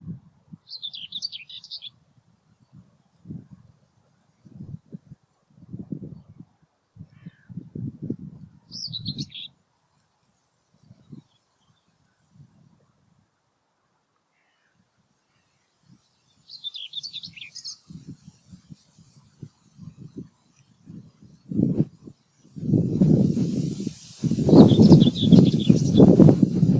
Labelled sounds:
Common Whitethroat (Curruca communis)
- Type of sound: song
- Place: Saint-Louis, Haut-Rhin, France
- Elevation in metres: 260
- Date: 2014-07-21 11:00